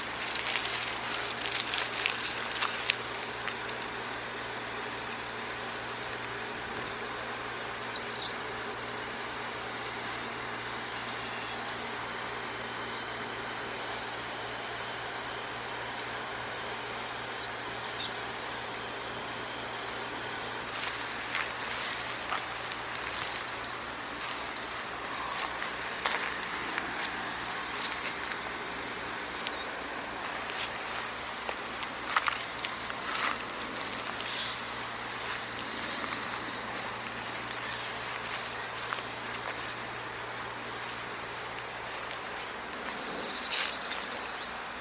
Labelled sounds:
Coal Tit (Periparus ater)